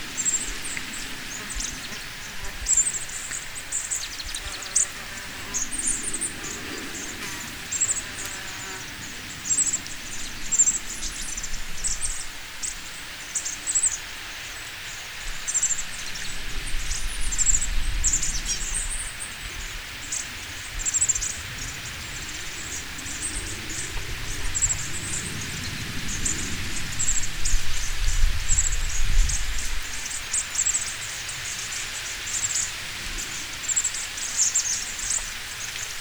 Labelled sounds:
American Bushtit (Psaltriparus minimus)
- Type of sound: call